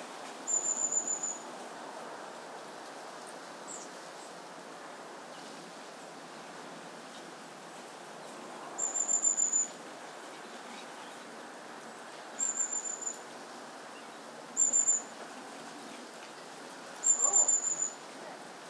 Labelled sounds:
Long-tailed Tit (Aegithalos caudatus)
- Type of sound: call